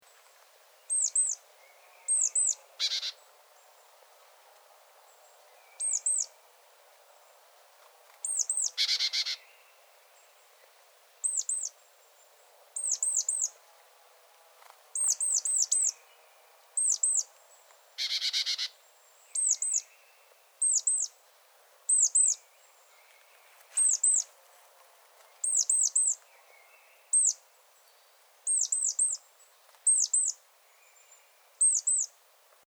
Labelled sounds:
Great Tit (Parus major)
- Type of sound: call
- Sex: male
- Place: Naturpark Stromberg-Heuchelberg, Baden-Württemberg, Germany
- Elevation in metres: 400
- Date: 2014-03-08
- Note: Afternoon